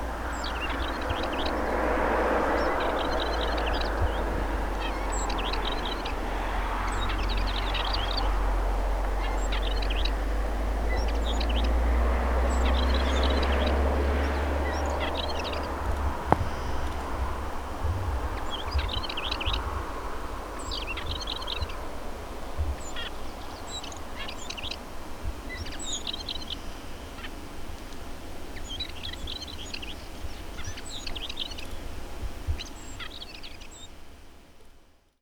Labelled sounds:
Balearic Warbler (Curruca balearica)
- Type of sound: song